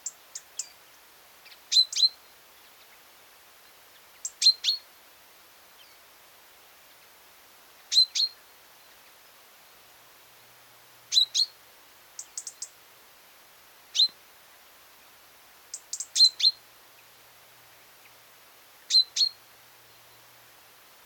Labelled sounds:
Common Chaffinch (Fringilla coelebs)
- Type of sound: call